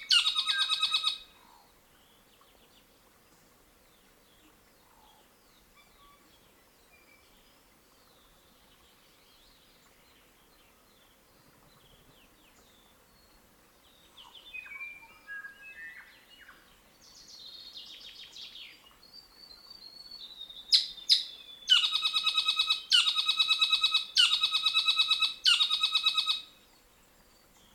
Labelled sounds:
North Island Saddleback (Philesturnus rufusater)